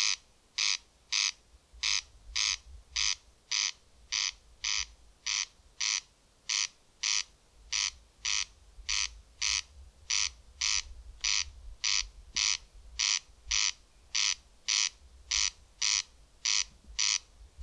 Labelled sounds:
Corn Crake (Crex crex)
- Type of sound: song